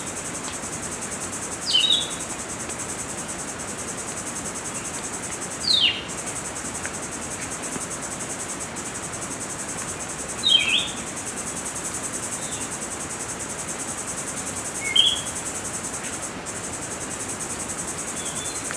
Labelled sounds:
Andean Solitaire (Myadestes ralloides)
- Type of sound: song